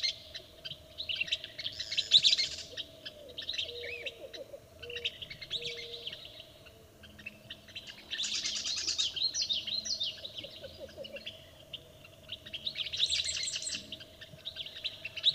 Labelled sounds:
Least Bittern (Ixobrychus exilis)
- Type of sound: song